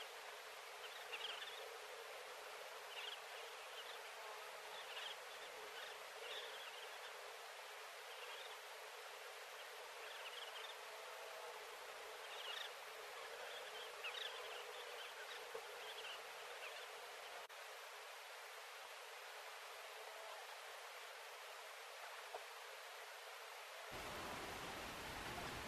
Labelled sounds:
Collared Pratincole (Glareola pratincola)